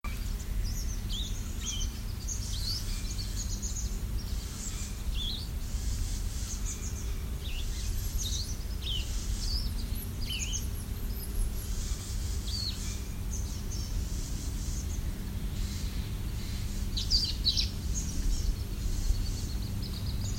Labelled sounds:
Cassin's Vireo (Vireo cassinii)
- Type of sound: subsong
- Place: San Francisco Peninsula (near Redwood City), San Mateo County, California, United States
- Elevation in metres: 480
- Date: 2020-07-27 10:00
- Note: Amplified the sound. The habitat was where redwood trees and sun-dappled bushes. There were a lot of birds in the recording, including chickadees and wrens